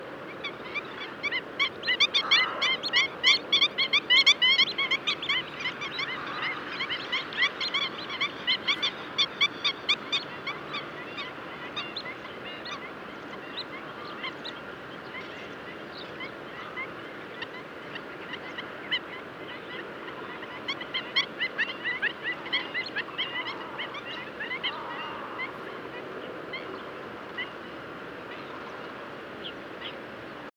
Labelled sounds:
Black-winged Stilt (Himantopus himantopus)
- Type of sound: call
- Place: Budai Township, Taiwan
- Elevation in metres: 0
- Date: 2020-11-04 11:30